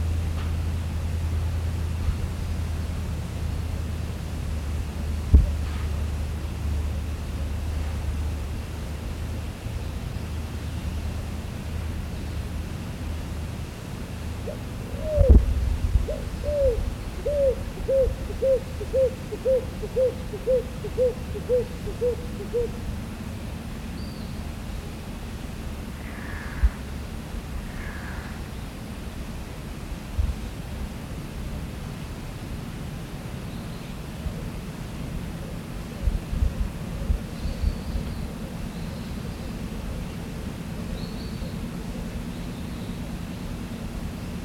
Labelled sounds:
Kosrae Fruit Dove (Ptilinopus hernsheimi)
- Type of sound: song
- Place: Mt. Finkol, Kosrae, Federated States of Micronesia, Micronesia
- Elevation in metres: 100
- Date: 2008-10-10 11:00